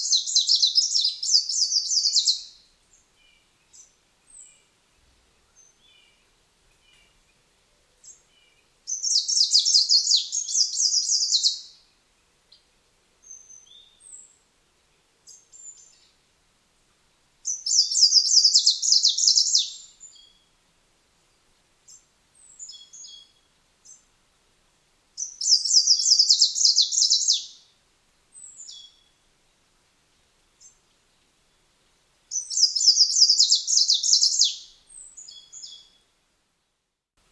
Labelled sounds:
Greenish Warbler (Phylloscopus trochiloides)
- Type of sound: song